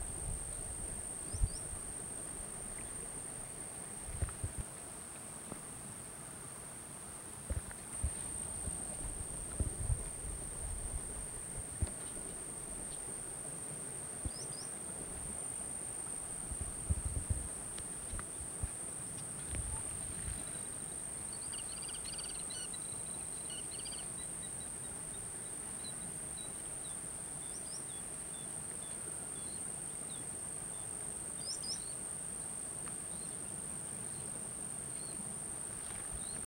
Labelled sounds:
Spotted Sandpiper (Actitis macularius)
- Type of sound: call
- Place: Gila Bend, Maricopa County, Arizona, United States
- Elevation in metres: 220
- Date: 2017-09-02 15:00
- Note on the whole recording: Small pond in a large expanse of agriculture lands. Surrounding vegetation is Cattails and non-native salt cedar. A gravel road on a bank bends around one corner of the pond allowing for good viewing. When I took the recording the winds were picking up from distant storms